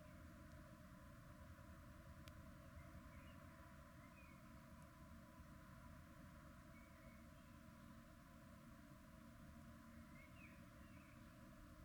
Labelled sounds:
Common Blackbird (Turdus merula)
- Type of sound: dawn song